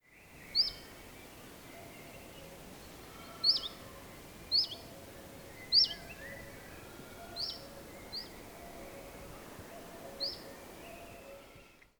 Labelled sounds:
Common Chiffchaff (Phylloscopus collybita)
- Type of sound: sweeoo call
- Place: Marnaves, Tarn, Occitanie, France
- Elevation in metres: 440
- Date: 2017-04-16 20:00
- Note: sweeoo call